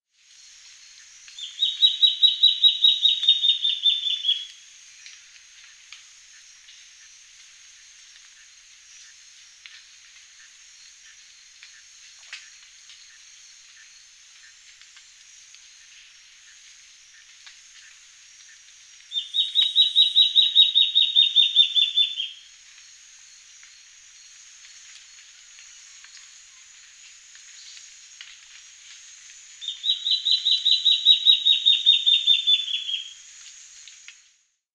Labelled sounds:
Black-faced Antbird (Myrmoborus myotherinus)
- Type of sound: song
- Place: Rio Cristalino Jungle Lodge, Mato Grosso, Brazil
- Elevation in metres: 200
- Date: 2005-07-24 08:30
- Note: ID certainty 100%. (Archiv. tape 374 side A track 41 seq. A)